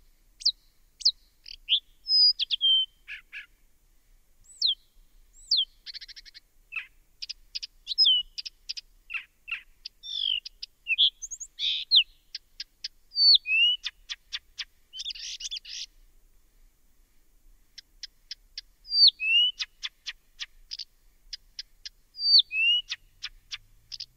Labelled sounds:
Blyth's Reed Warbler (Acrocephalus dumetorum)
- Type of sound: song